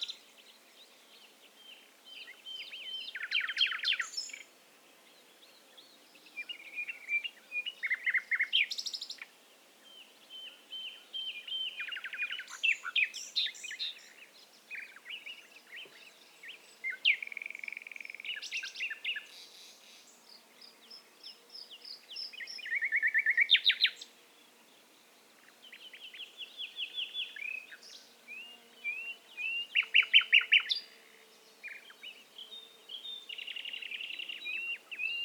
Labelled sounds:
Common Nightingale (Luscinia megarhynchos)
- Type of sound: song